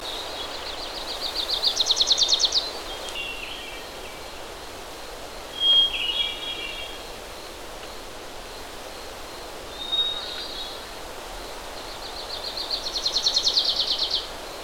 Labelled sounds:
Grace's Warbler (Setophaga graciae)